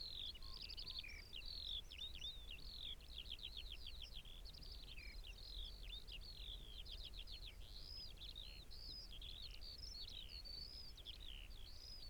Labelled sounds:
Eurasian Skylark (Alauda arvensis)
- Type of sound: song